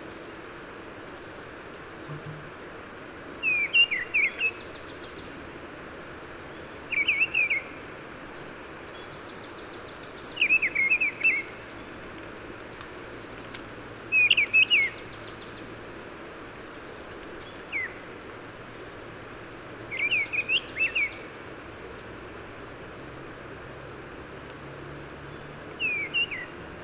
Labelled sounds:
Mistle Thrush (Turdus viscivorus)
- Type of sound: song